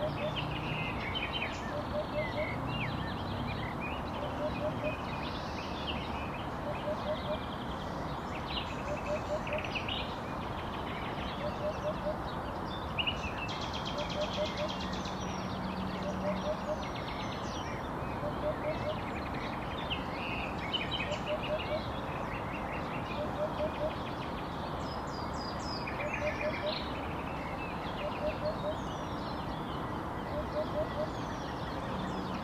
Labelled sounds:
Eurasian Hoopoe (Upupa epops)
- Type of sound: song